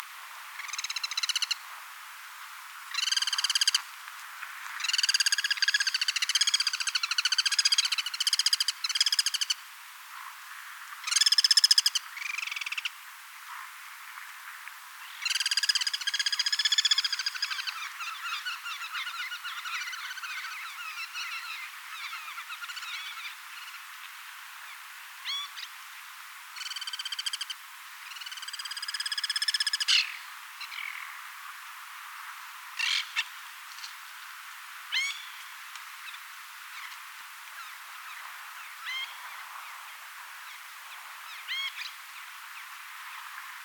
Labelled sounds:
Guira Cuckoo (Guira guira)
- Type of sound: alarm call, call
- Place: Parque Nacional El Palmar, Departamento Colón, Entre Ríos, Argentina
- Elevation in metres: 30
- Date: 2023-07-17 15:00
- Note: About 10 birds together